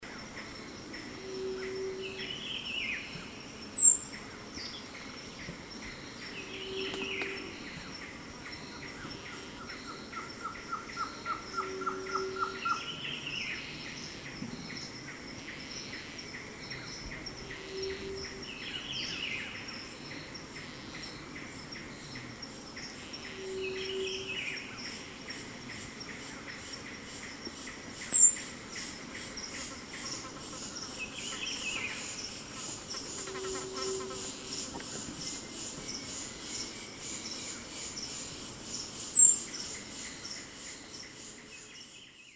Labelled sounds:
Sao Francisco Sparrow (Arremon franciscanus)
- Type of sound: song
- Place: Cavernas do Peruaçu National Park, Brazil
- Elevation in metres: 750
- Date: 2002-02-09 09:50
- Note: at transition between semi-deciduous forest and caatinga